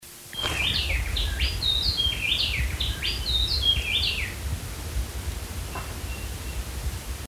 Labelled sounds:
Hermit Wood Wren (Henicorhina anachoreta)
- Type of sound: song
- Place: Magdalena: San Lorenzo ridge, Sierra Nevada de Santa Marta, Colombia
- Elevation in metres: 2600
- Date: 2007-02-04 06:40
- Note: Humid forest. Krabbe (2008) cut 1. Tape reference: B 405-407